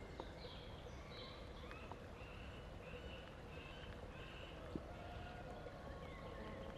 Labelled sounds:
Middle Spotted Woodpecker (Dendrocoptes medius)
- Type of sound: song
- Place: Honchary, Pustomytivs'kyi district, L'vivs'ka oblast, Ukraine
- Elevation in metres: 300
- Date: 2021-04-27 14:00